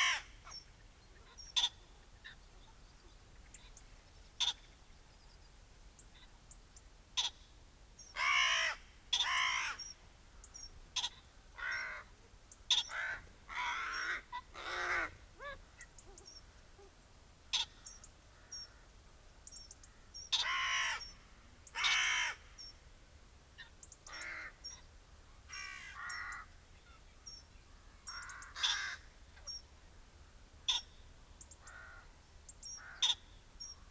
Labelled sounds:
Carrion Crow (Corvus corone)